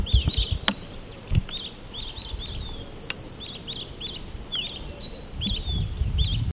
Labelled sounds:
Swallow-tailed Bee-eater (Merops hirundineus)
- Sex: female
- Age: juvenile
- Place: Port Alfred, Western District, Eastern Cape, South Africa
- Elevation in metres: 110
- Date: 2015-05-27 15:30